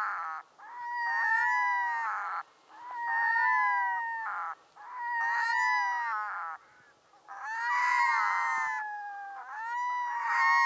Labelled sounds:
Red-throated Loon (Gavia stellata)